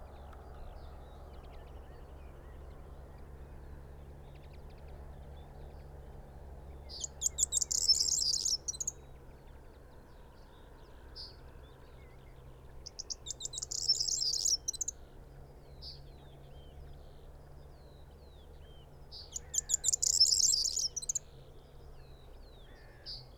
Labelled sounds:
Corn Bunting (Emberiza calandra)